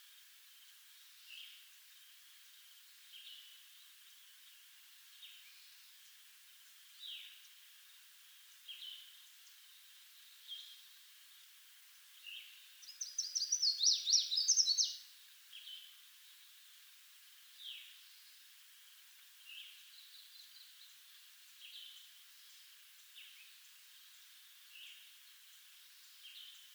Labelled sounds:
Red-faced Warbler (Cardellina rubrifrons)
- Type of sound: song